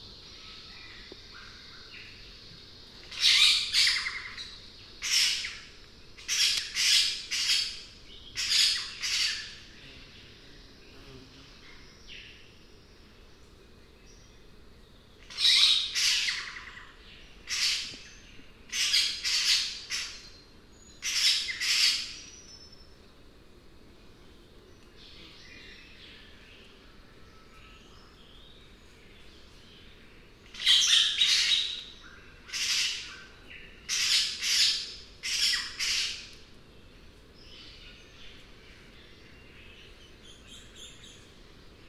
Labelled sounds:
Tooth-billed Bowerbird (Scenopoeetes dentirostris)
- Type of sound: song